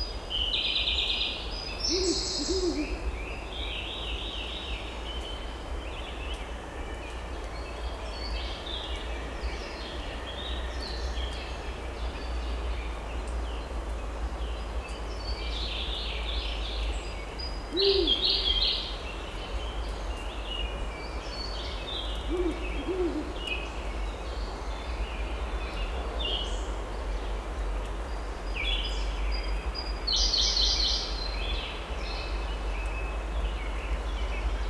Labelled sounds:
Ural Owl (Strix uralensis)